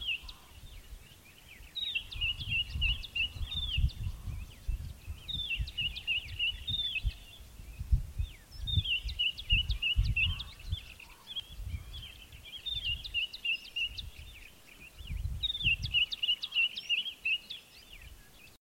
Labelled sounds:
White-browed Scrub Robin (Cercotrichas leucophrys)
- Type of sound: song